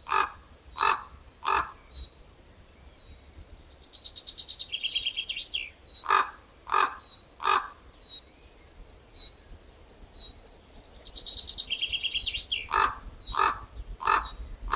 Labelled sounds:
Northern Raven (Corvus corax)
- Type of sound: call